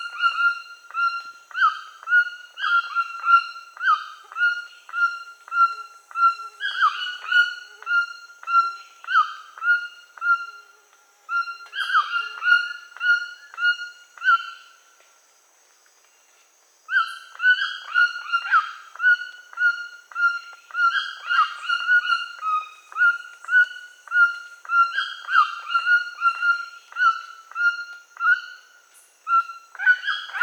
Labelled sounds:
White-throated Toucan (Ramphastos tucanus)
- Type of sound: song